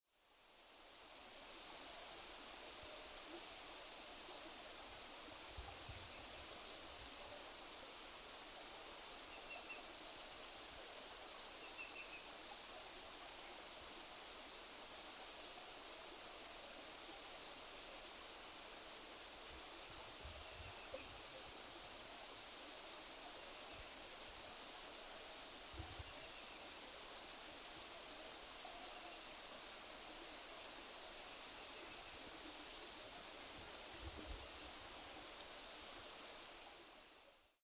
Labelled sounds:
Mottled Piculet (Picumnus nebulosus)
- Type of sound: call
- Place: Treze Tílias, Treze Tílias, Santa Catarina, Brazil
- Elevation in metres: 1000
- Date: 2015-07-23 09:00
- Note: Short calls